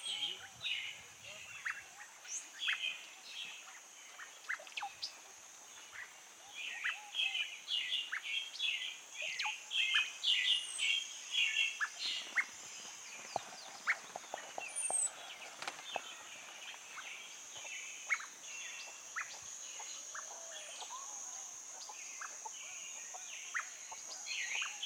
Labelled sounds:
Black-billed Thrush (Turdus ignobilis)